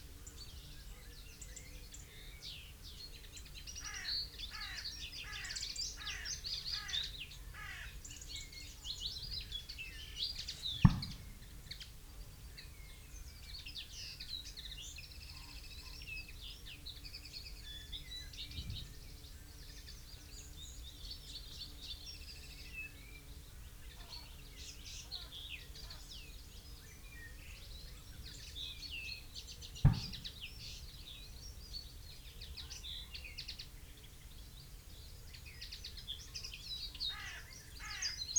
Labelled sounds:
Willow Warbler (Phylloscopus trochilus)
- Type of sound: song